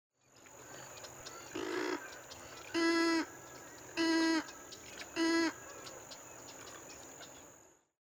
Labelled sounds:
Tricolored Heron (Egretta tricolor)
- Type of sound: call
- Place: Viera Wetlands, Florida, United States
- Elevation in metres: 10
- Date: 2013-12-01 09:19
- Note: I presume the first call is Tricolored Heron, not seen